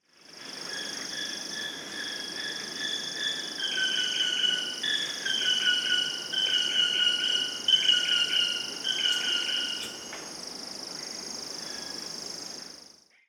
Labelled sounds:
Red-cheeked Parrot (Geoffroyus geoffroyi)
- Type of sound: call
- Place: Kota Waisai, Kabupaten Raja Ampat, Papua Barat, Indonesia
- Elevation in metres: 30
- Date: 2019-08-27 07:00